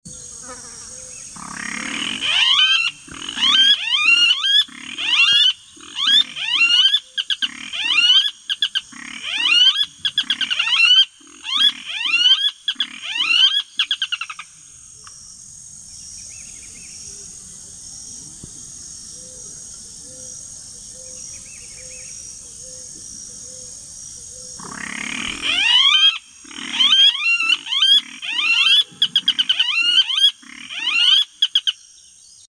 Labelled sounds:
Blackish Rail (Pardirallus nigricans)
- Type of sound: duet, song
- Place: Fazenda Tinguá - Santa Bárbara do Tugúrio (MG), Brazil
- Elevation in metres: 730
- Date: 2009-06-18 11:00